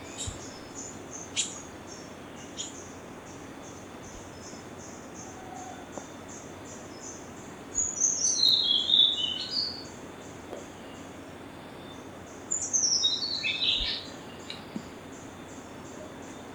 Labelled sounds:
Fulvous-chested Jungle Flycatcher (Cyornis olivaceus)
- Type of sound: song
- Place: Carita, West Java, Indonesia
- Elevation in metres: 240
- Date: 1996-04-01